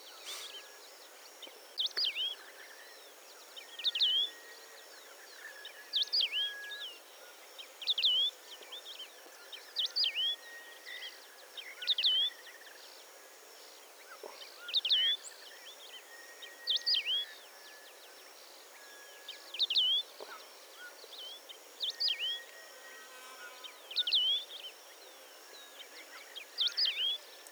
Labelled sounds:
Wedge-tailed Grass Finch (Emberizoides herbicola)
- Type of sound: song